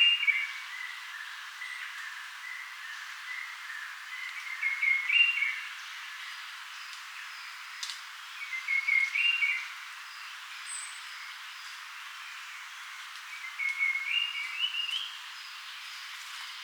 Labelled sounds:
Dapple-throat (Arcanator orostruthus)
- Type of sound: song